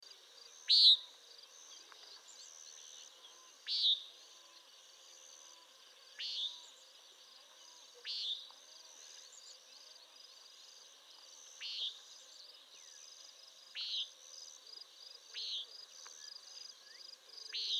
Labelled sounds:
Common Nighthawk (Chordeiles minor)
- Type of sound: call, boom
- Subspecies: minor
- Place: Chase State Fishing Lake, Chase County, Kansas, United States
- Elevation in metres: 380
- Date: 2023-05-23 20:29